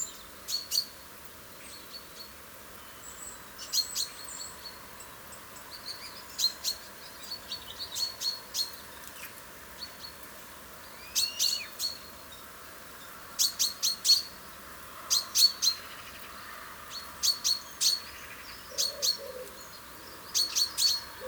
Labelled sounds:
Common Chaffinch (Fringilla coelebs)
- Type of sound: "ping", call
- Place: Villepreux, Yvelines, Île-de-France, France
- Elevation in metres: 80
- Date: 2020-03-18 06:30